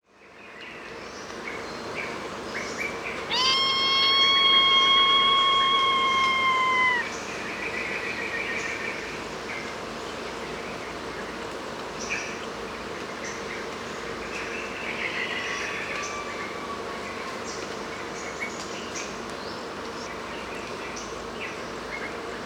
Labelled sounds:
Philippine Megapode (Megapodius cumingii)
- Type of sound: song
- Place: Selingan "turtle" Island, Sabah Borneo, Malaysia
- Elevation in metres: 0
- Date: 2014-01-02 14:29
- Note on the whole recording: The island power generator in the background could be heard all over the island